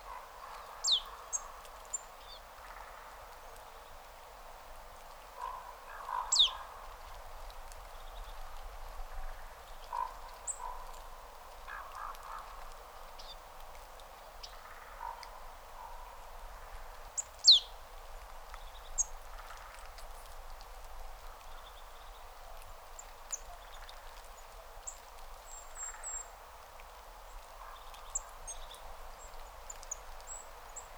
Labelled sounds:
Marsh Tit (Poecile palustris)
- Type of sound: call